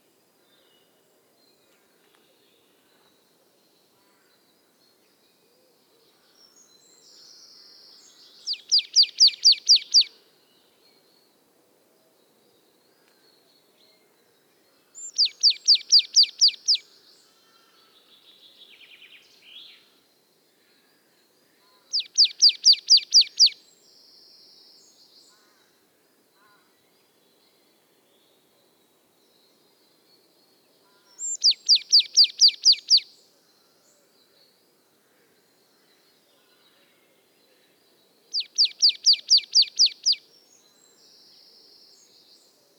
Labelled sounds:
Marsh Tit (Poecile palustris)
- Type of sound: song